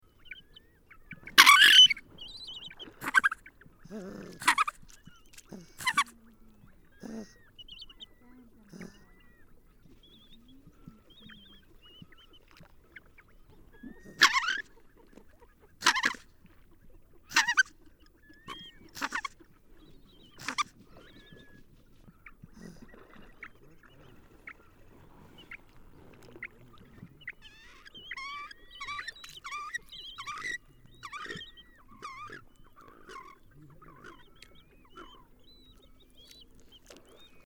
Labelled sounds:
Giant Coot (Fulica gigantea)
- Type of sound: call
- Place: Parinacota, Parque Nacional Lauca, XV Region, Chile
- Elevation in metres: 4400
- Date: 2011-11-20 08:30
- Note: calls from one of a pair near a nest